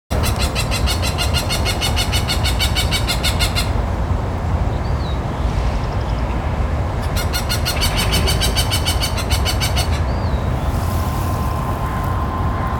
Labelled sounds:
Cooper's Hawk (Accipiter cooperii)
- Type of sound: alarm call
- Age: adult
- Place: Seattle, King County, Washington, United States
- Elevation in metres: 30
- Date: 2023-01-24 08:15
- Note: The hawk was protesting the presence of a Barred Owl in a grove of all conifer trees on the University of Washington campus. The owl was about 20 off the ground, sitting on a horizontal tree branch, and the hawk was perched on another branch about 20 feet above the owl and 8 feet to the left. Recorded with Voice Record Pro on iPhoneSE and normalized to -3dB. Beginning and end trimmed to remove noises by the recordist but otherwise no modifications